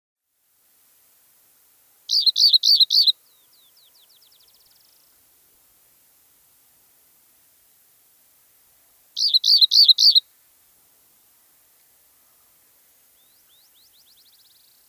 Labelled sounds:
Rock Wren (Salpinctes obsoletus)
- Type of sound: song
- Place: Otay Mountain, near Dulzura, San Diego County, California, United States
- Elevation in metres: 1000
- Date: 2020-06-12 07:13